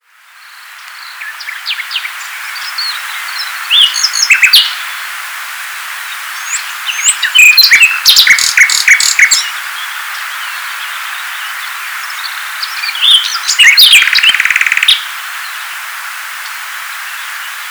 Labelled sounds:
Common Nightingale (Luscinia megarhynchos)
- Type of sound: song
- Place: Ioannina (near Vourmpiani), Epirus, Decentralized Administration of Epirus and Western Macedonia, Greece
- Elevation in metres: 900
- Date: 2016-06-09 08:17